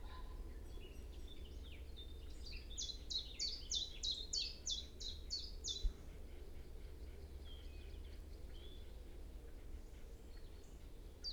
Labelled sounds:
Common Chiffchaff (Phylloscopus collybita)
- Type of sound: song
- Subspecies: collybita
- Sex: male
- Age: adult
- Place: Ryedale District, (near West Lutton), North Yorkshire, England, United Kingdom
- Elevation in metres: 100
- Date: 2021-04-27 06:54
- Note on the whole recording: Chiffchaff song ... dpa 4060s in parabolic to MIxPre3 ... not edited ... background noise